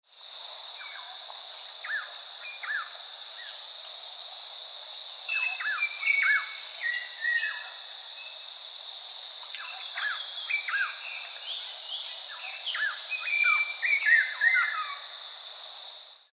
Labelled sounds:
Mountain Oriole (Oriolus percivali)
- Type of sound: song
- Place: Echuya Central Forest Reserve, Kabale, Western Region, Uganda
- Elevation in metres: 2400
- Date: 2015-02-25 07:40